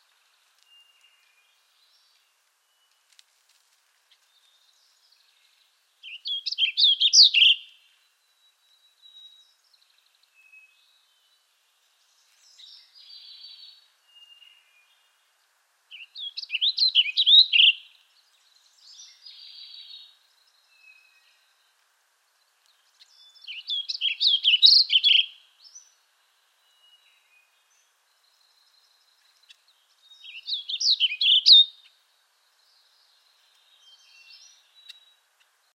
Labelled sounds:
Warbling Vireo (Vireo gilvus)